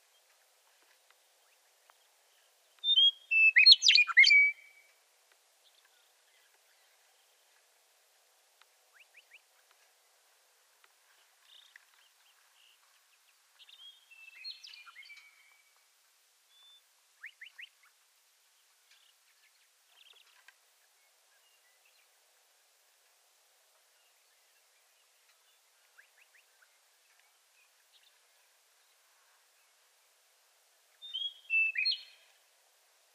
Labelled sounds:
Western Meadowlark (Sturnella neglecta)